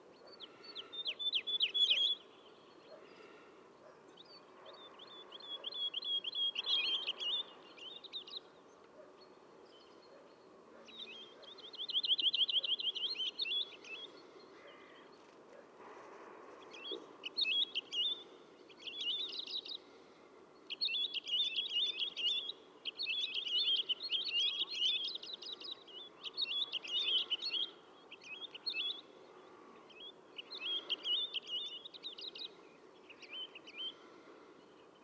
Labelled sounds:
Woodlark (Lullula arborea)
- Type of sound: call, song
- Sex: male
- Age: adult
- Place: Fercé-sur-Sarthe, Sarthe, Pays de la Loire, France
- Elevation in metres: 50
- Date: 2021-01-17 10:30
- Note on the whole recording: Plusieurs individus chanteurs observés en petits groupes, à proximité d'une carrière alluvionnaire et de peuplements de pinèdes, naviguant entre parcelles de friches et de promontoires (arbres, fils électriques)